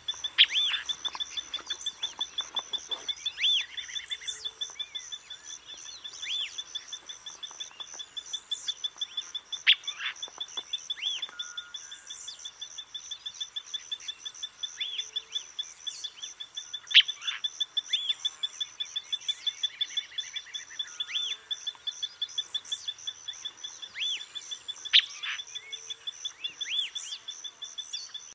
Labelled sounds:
Lesser Elaenia (Elaenia chiriquensis)
- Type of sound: song